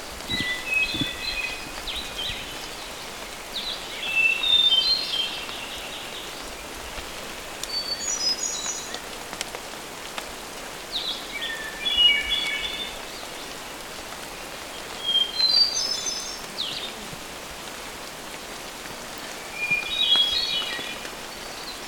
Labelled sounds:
Hermit Thrush (Catharus guttatus)
- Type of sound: song